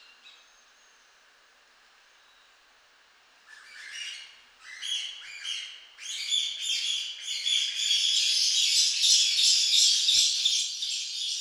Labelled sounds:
White-collared Swift (Streptoprocne zonaris)
- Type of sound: song
- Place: Capulalpam de Méndez, Ixtlán de Juárez, Oaxaca, Mexico
- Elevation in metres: 2100
- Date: 2024-04-14 08:40